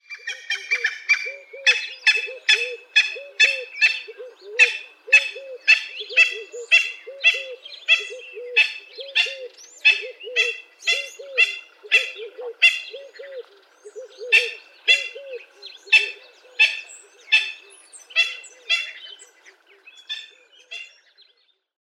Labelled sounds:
Natal Spurfowl (Pternistis natalensis)
- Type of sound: call
- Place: City of Matlosana (near Hartbeesfontein), Southern DC, North West, South Africa
- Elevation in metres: 1500
- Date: 2022-04-06 07:00
- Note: Bird calling from well develop woody area in a ravine between two steep hills